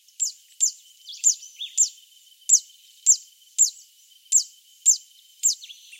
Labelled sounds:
White-bellied Hummingbird (Elliotomyia chionogaster)
- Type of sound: call
- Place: Along road down to the Río Khatu; near Inquisivi, La Paz, Bolivia
- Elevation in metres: 2300
- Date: 2015-05-11 08:00